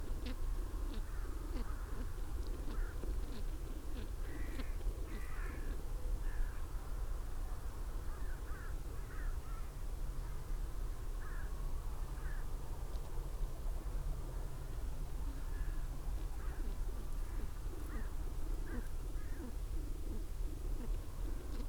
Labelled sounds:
Common Pheasant (Phasianus colchicus)
- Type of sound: call
- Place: Ryedale District (near Helperthorpe), North Yorkshire, England, United Kingdom
- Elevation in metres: 80
- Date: 2012-12-16 08:07